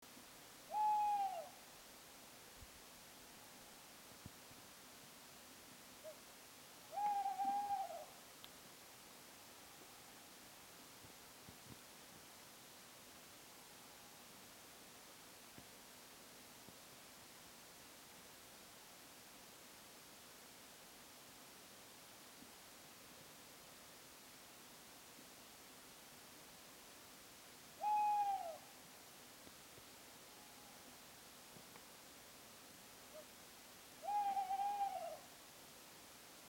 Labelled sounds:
Tawny Owl (Strix aluco)
- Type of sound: call
- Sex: male
- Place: Loen, Sogn og Fjordane, Sande, Norway
- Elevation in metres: 30
- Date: 2014-02-11 01:30